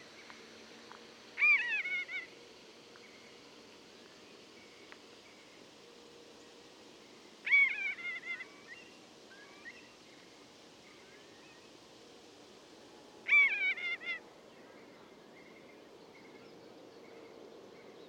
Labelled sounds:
Common Buzzard (Buteo buteo)
- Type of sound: flight call